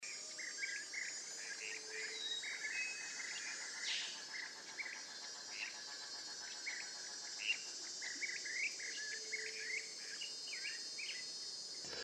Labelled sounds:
Mangrove Cuckoo (Coccyzus minor)
- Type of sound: call
- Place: Arroyo La Aduana, Álamos, Sonora, Mexico
- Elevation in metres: 600
- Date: 2018-07-23 07:28